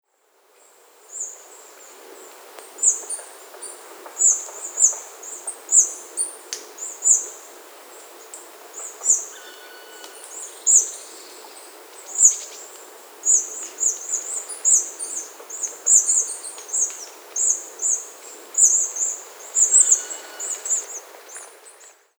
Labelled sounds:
Hawfinch (Coccothraustes coccothraustes)
- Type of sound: call
- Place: Naturpark Stromberg-Heuchelberg, Baden-Württemberg, Germany
- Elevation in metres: 400
- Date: 2014-08-06
- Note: At least three birds, probably juveniles. Edge of deciduous forest next to a clearing. Late morning